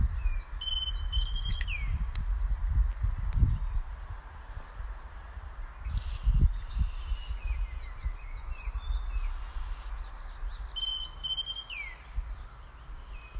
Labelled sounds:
Baltimore Oriole (Icterus galbula)
- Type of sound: song
- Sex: male
- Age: adult
- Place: Lévis, Québec, Canada
- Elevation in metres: 100
- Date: 2020-05-26 10:00
- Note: Same bird as in recording # XC562396. He was in tall deciduous trees, responding to another male